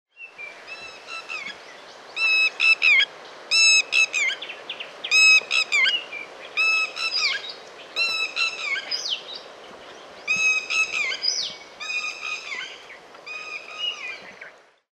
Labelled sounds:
Red-wattled Lapwing (Vanellus indicus)
- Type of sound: call
- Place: Yala National Park, Sri Lanka
- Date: 2016-03-26 11:00